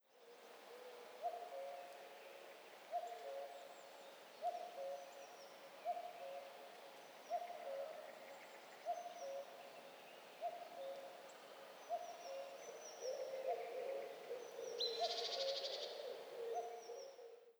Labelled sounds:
Common Cuckoo (Cuculus canorus)
- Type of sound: song
- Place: Underhill Farm, Peak National Park, Staffordshire, England, United Kingdom
- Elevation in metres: 340
- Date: 2018-04-20 20:00
- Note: calling from across valley, echo travelled far